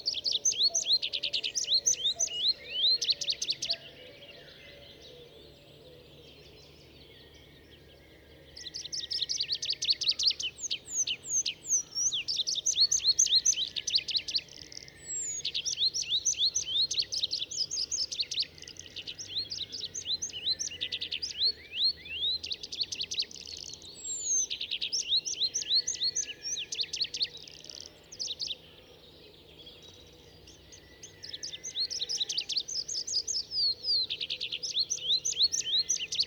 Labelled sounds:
Tree Pipit (Anthus trivialis)
- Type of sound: song